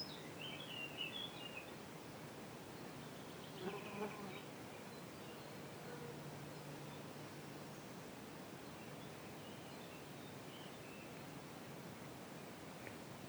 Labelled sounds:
Eurasian Blackcap (Sylvia atricapilla)